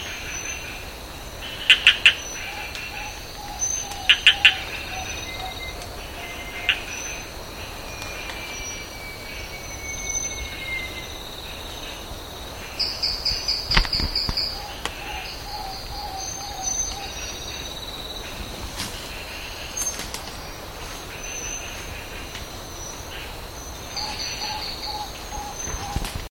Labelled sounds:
Rainforest Scops Owl (Otus rutilus)
- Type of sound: song